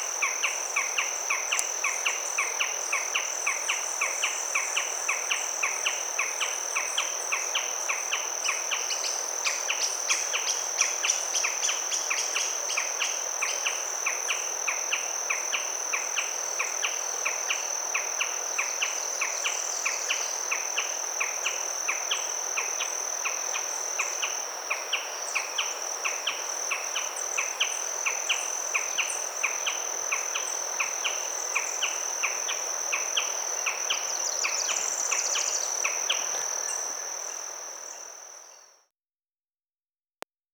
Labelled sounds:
Long-tailed Tapaculo (Scytalopus micropterus)
- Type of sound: song